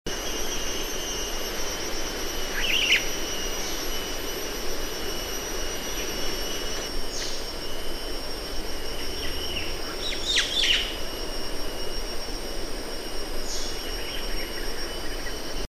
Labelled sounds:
Bar-bellied Cuckooshrike (Coracina striata)
- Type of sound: call
- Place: Semala, Bunguran, Natuna archipelago, Indonesia
- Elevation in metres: 70
- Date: 2001-06-30